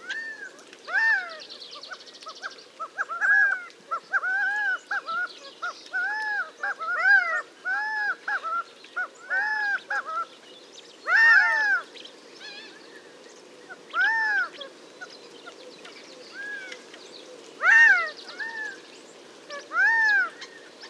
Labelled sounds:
Gambel's Quail (Callipepla gambelii)